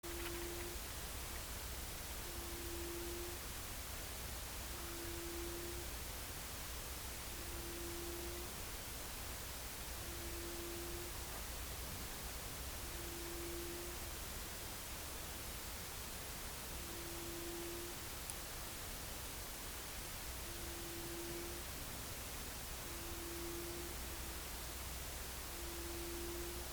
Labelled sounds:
Yellow-legged Buttonquail (Turnix tanki)
- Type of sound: song
- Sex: female
- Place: Khasanskiy rayon, Primorskiy kray, Russian Federation
- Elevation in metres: 130
- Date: 2015-05-13 00:00